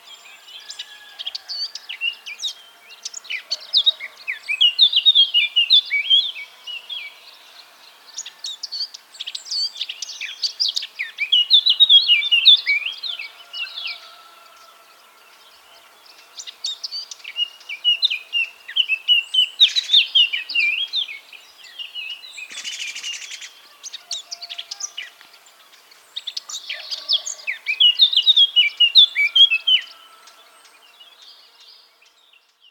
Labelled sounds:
Eurasian Blackcap (Sylvia atricapilla)
- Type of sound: song